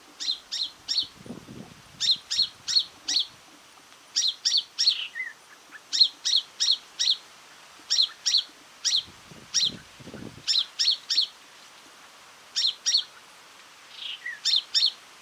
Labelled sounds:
Brown-throated Sunbird (Anthreptes malacensis)
- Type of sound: song